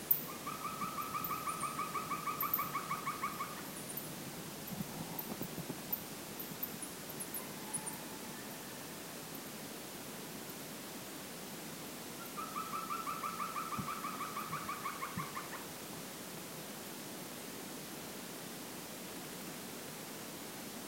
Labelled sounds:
Pacific Pygmy Owl (Glaucidium peruanum)
- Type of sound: song